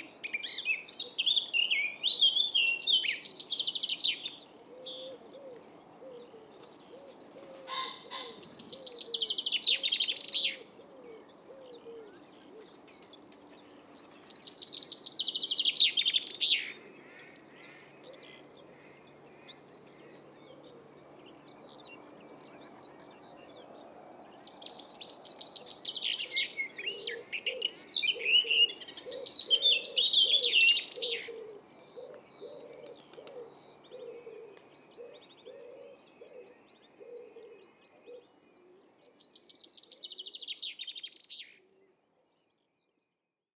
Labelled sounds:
Common Chaffinch (Fringilla coelebs)
- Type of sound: song